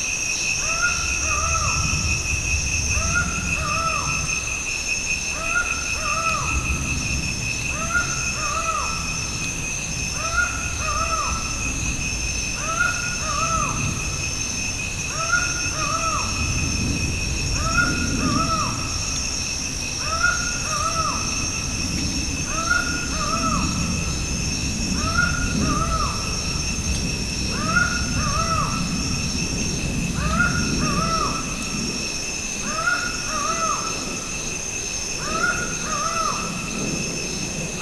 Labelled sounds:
Laughing Falcon (Herpetotheres cachinnans)
- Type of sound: song